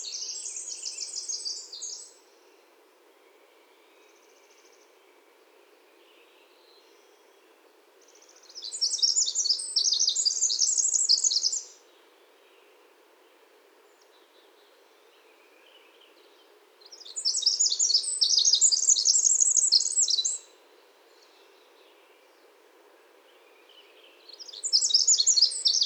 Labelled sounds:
Pacific Wren (Troglodytes pacificus)
- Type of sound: song